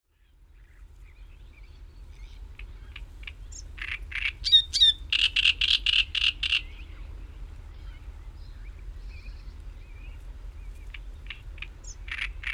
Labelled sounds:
Great Reed Warbler (Acrocephalus arundinaceus)
- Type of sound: song
- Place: Skarvesøen, Nordstrand, Skagen, Frederikshavn Municipality, North Denmark Region, Denmark
- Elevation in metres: 0
- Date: 2020-06-01 18:00
- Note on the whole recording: An occasional migrant visitor to Denmark, rarely breeds. This bird has been singing for four days now. In the background Great Cormorant breeding colony with chicks is regularly heard